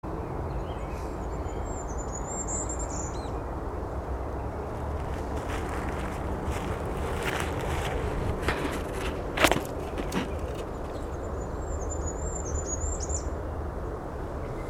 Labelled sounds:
Goldcrest (Regulus regulus)
- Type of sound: song
- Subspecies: regulus
- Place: Cheboksary, gorod Cheboksary, Chuvashia, Russian Federation
- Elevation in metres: 180
- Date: 2020-04-20 16:30